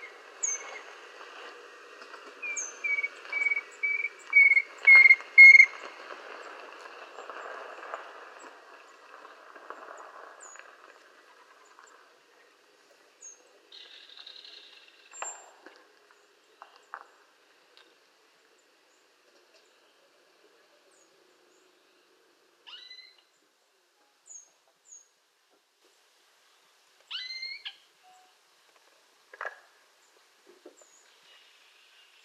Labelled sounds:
Eared Quetzal (Euptilotis neoxenus)